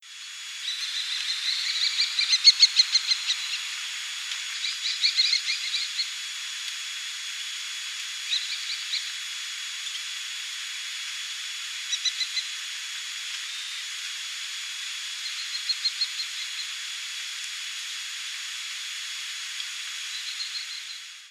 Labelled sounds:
Common Kestrel (Falco tinnunculus)
- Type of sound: call
- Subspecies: canariensis
- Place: San Nicolas, Comarca Oeste, Las Palmas, Gran Canaria, Canary Islands, Spain
- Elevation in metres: 0
- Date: 2014-09-05 12:00
- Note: record strongly filtered